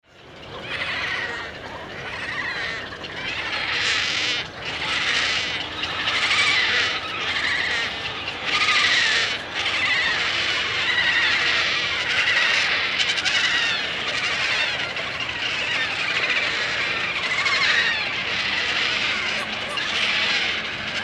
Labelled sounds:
Painted Stork (Mycteria leucocephala)